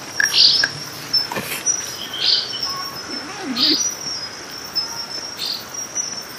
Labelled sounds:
Southern Rough-winged Swallow (Stelgidopteryx ruficollis)
- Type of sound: flight call, song
- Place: Joinville, Santa Catarina, Brazil
- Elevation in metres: 180
- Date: 2020-02-12 15:34